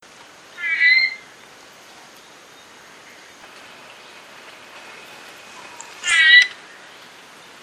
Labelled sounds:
Helmeted Manakin (Antilophia galeata)
- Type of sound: alarm call
- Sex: female
- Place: Santa Rita do Novo Destino, Goiás, Chácara Jayrson, Brazil
- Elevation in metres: 500
- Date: 2019-06-14 9:17